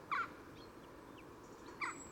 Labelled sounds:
Western Jackdaw (Coloeus monedula)
- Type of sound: flight call
- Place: Carneville, Manche, Normandie, France
- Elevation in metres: 80
- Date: 2020-11-04 09:30